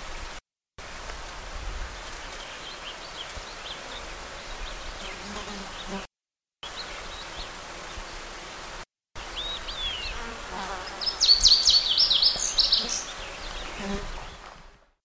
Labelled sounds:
Lazuli Bunting (Passerina amoena)
- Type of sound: song